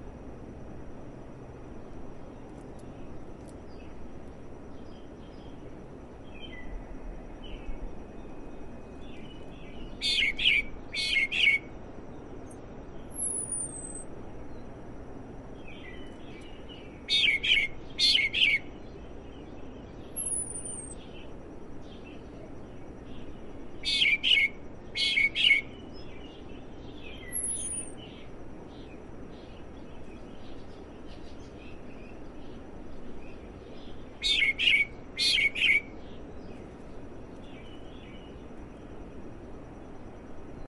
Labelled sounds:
Large Ground Finch (Geospiza magnirostris)
- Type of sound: song